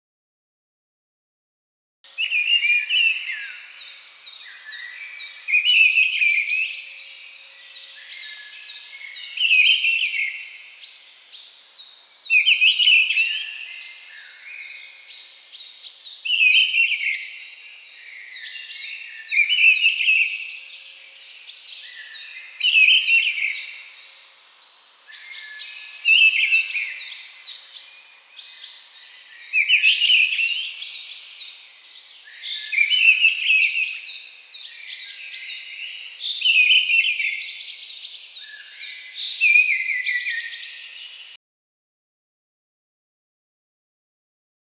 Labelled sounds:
Mistle Thrush (Turdus viscivorus)
- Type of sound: song